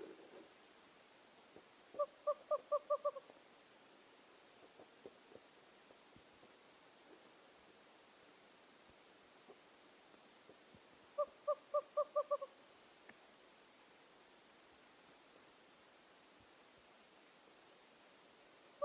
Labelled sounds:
Western Screech Owl (Megascops kennicottii)
- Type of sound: song